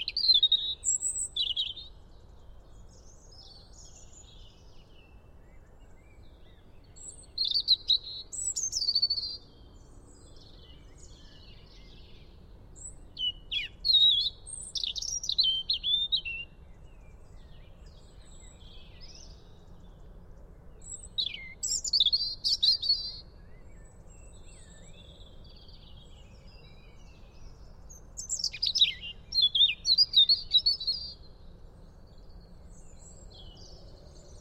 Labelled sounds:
European Robin (Erithacus rubecula)
- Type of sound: song